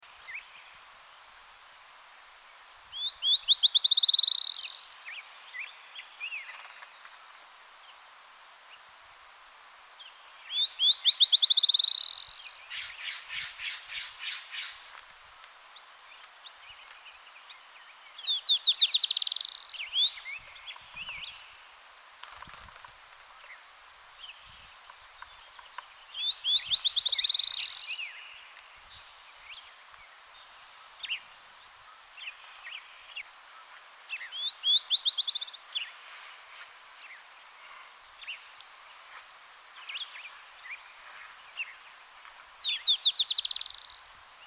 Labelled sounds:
Black-chinned Sparrow (Spizella atrogularis)
- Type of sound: song
- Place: Pine Valley, San Diego County, California, United States
- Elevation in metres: 1200
- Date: 2015-05-15 16:30